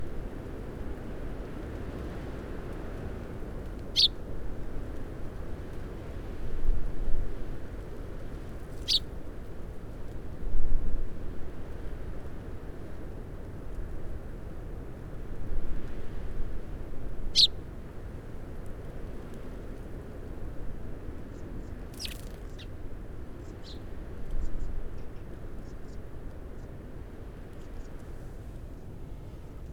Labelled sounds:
Eurasian Tree Sparrow (Passer montanus)
- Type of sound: call
- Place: Ryedale District (near West Heslerton), North Yorkshire, England, United Kingdom
- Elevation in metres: 170
- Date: 2018-02-14 08:02